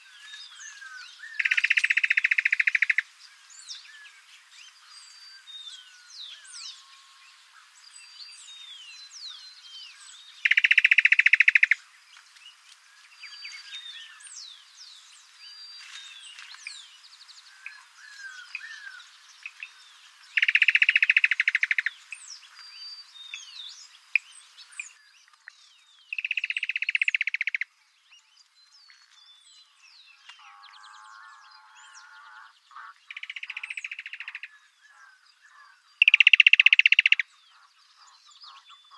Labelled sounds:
Elegant Crescentchest (Melanopareia elegans)
- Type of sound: song
- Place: Porculla Pass, Peru
- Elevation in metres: 1800
- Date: 2015-07-04 08:00